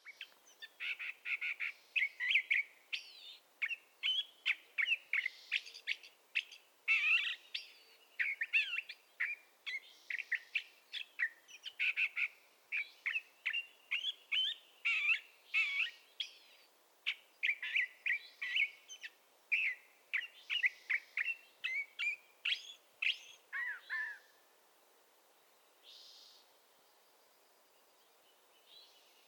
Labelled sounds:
California Thrasher (Toxostoma redivivum)
- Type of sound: song